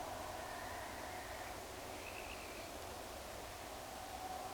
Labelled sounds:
Western Barn Owl (Tyto alba)
- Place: Petiville, France
- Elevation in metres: 10
- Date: 2024-03-31 23:30
- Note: any idea ?